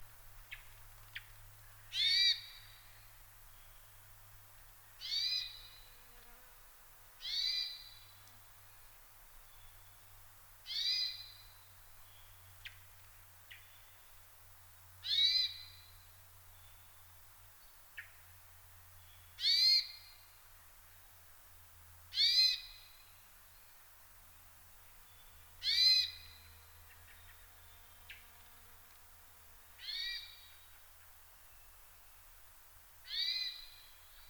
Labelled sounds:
Hermit Thrush (Catharus guttatus)
- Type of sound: call, song
- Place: May Lake, Yosemite NP, California, United States
- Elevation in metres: 2700
- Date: 2007-06-28 21:44
- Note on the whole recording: calls: chup and reee...reee..., and then quiet songs. Scores for calls